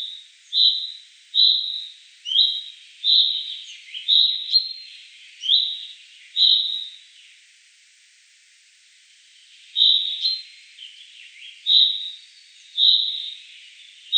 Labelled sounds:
Common Chaffinch (Fringilla coelebs)